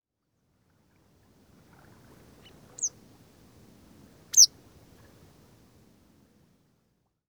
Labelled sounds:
Eastern Yellow Wagtail (Motacilla tschutschensis)
- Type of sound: call, flight call
- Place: Jiuduansha Wetland National Nature Reserve, Shanghai, China
- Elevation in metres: 0
- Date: 2023-09-08 15:13